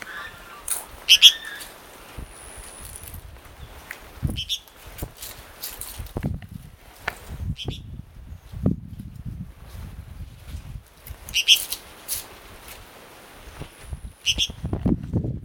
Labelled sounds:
Yellow-billed Shrike (Corvinella corvina)
- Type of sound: call
- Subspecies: affinis
- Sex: male
- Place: Kapkai Western Kenya, Kenya
- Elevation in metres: 1900
- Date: 2023-04-10 16:00